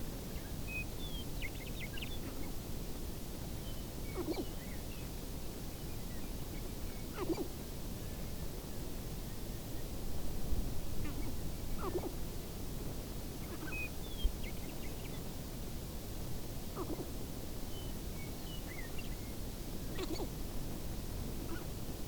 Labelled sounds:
Sharp-tailed Grouse (Tympanuchus phasianellus)